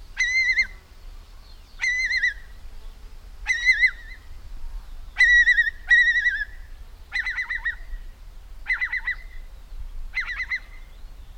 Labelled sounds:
Eurasian Curlew (Numenius arquata)
- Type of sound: alarm call